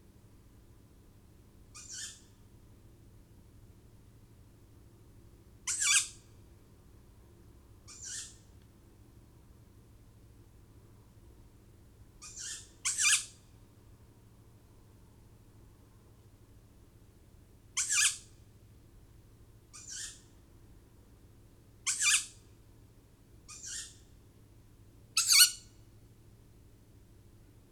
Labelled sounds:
Tawny Owl (Strix aluco)
- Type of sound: begging call